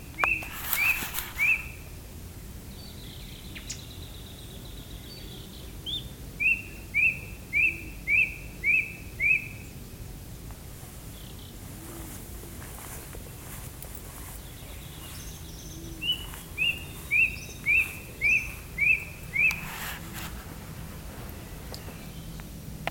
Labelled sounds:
Rusty-breasted Cuckoo (Cacomantis sepulcralis)
- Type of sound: song
- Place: Sto Thomas Baguio Luzon, Philippines
- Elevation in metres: 2200
- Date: 2018-03-26 06:00